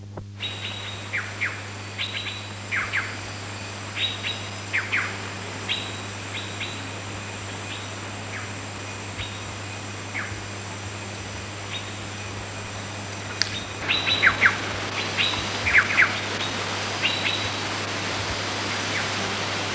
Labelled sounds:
Selva Cacique (Cacicus koepckeae)
- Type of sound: song
- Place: Cocha Cashu Biological Station, Manu National Park, Peru
- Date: 2001-09-30
- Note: Recording (but not sound of interest) edited. Series duetting; low quality. Habitat: Evergreen lowland forest, Flood plain forest. Ref: CC12A10